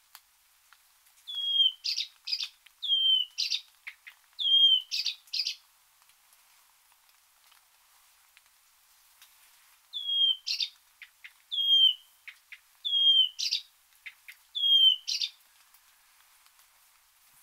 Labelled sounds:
Blyth's Reed Warbler (Acrocephalus dumetorum)